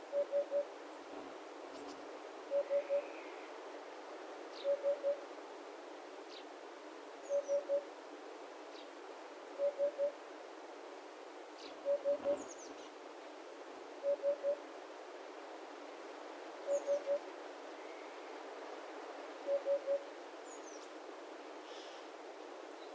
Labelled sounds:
Eurasian Hoopoe (Upupa epops)
- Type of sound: song